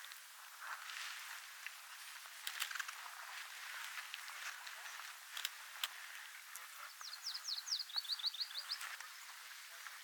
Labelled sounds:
Virginia's Warbler (Leiothlypis virginiae)
- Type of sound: song